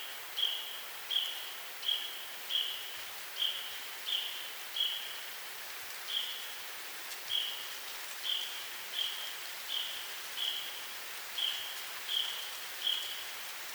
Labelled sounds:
Carolina Wren (Thryothorus ludovicianus)
- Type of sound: call